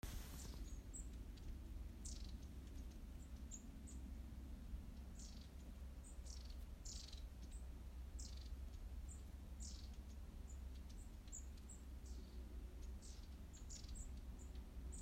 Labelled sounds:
Long-tailed Tit (Aegithalos caudatus)
- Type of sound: flight call
- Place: Uppsala, Uppsala län, Sweden
- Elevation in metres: 40
- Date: 2020-01-10 12:00
- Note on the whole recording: ca 15 birds